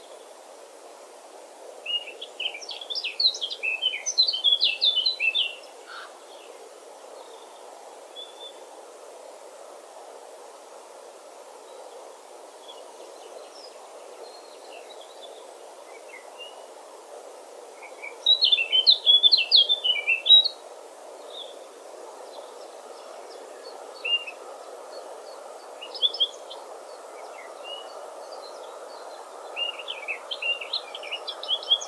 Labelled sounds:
Eurasian Blackcap (Sylvia atricapilla)
- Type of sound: song